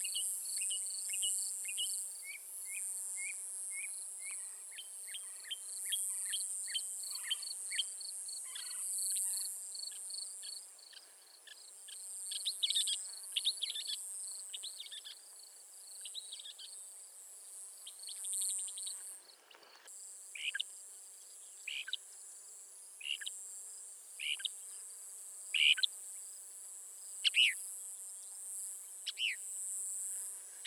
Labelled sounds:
Northern Mockingbird (Mimus polyglottos)
- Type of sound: song